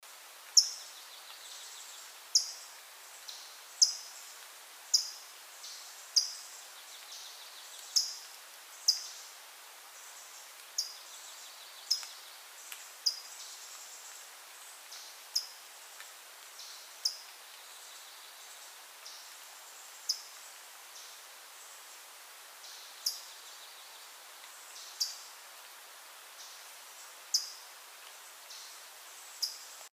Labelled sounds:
Hooded Warbler (Setophaga citrina)
- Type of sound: call
- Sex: male
- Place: Roan Mountain, Carter County, Tennessee, United States
- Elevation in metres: 800
- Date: 2015-08-02 07:42